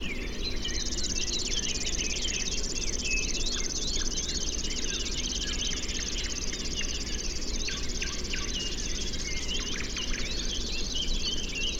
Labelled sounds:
River Warbler (Locustella fluviatilis)
- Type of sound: song
- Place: Tierp Municipality, Uppsala län, Sweden
- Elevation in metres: 30
- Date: 2019-06-11 03:00